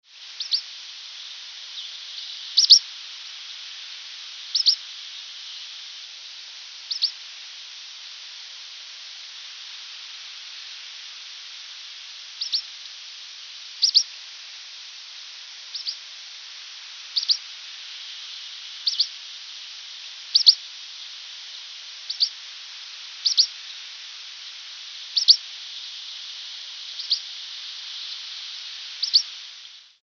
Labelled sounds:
Grey-hooded Parakeet (Psilopsiagon aymara)
- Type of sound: call
- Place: Quillacolla, Cochabamba, Bolivia
- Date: 1997-03-30